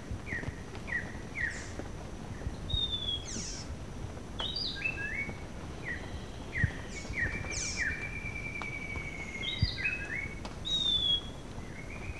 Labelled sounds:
Tawny-faced Gnatwren (Microbates cinereiventris)
- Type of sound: song